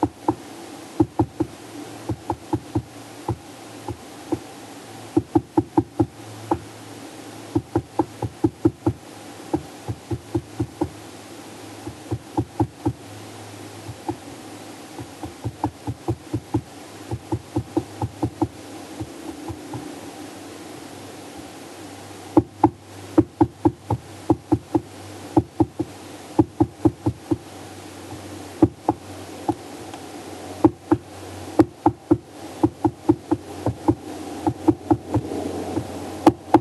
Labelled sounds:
Black Woodpecker (Dryocopus martius)
- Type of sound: drumming